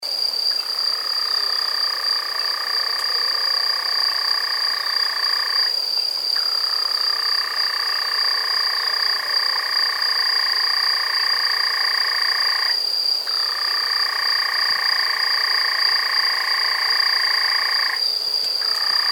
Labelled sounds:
Stiles's Tapaculo (Scytalopus stilesi)
- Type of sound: song
- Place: RNA Arrierito Antioqueño, Anorí, Antioquia, Colombia
- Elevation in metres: 1820
- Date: 2007-02-12 09:15